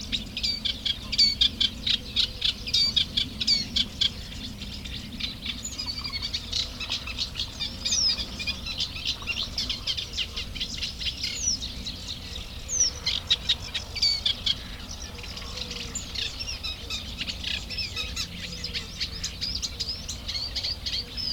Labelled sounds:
Eurasian Reed Warbler (Acrocephalus scirpaceus)
- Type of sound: song